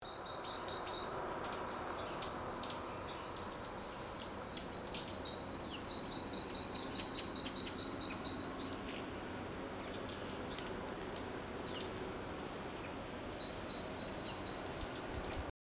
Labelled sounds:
Tawny-crested Tanager (Tachyphonus delatrii)
- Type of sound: song
- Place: Cerro Gaital, Anton, Cocle, Panama
- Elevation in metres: 750
- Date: 2013-04-01 13:00